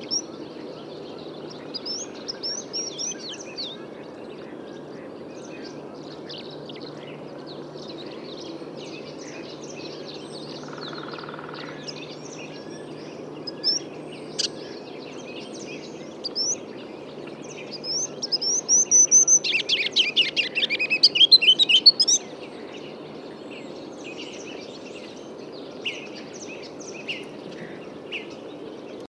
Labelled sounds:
Ruby-crowned Kinglet (Corthylio calendula)